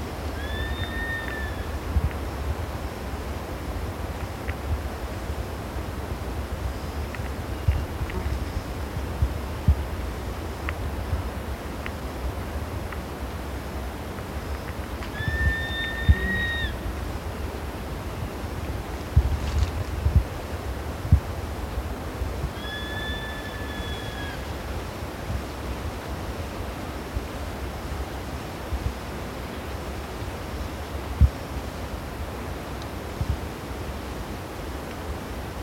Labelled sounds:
Solitary Eagle (Buteogallus solitarius)
- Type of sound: call